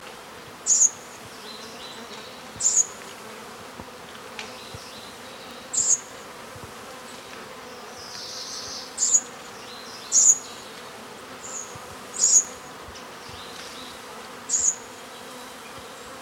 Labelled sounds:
Golden-browed Warbler (Basileuterus belli)
- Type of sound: call
- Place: Cerro San Felipe (La Cumbre), Oaxaca, Mexico
- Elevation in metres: 2600
- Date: 2001-03-11 10:00
- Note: ID certainty 100%. (Archiv. tape 121 side A track 44 seq. A)